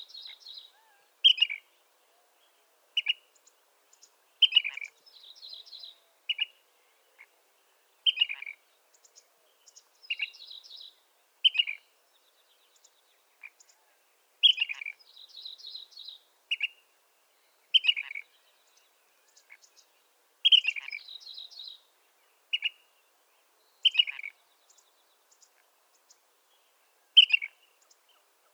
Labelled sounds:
Ash-throated Flycatcher (Myiarchus cinerascens)
- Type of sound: dawn song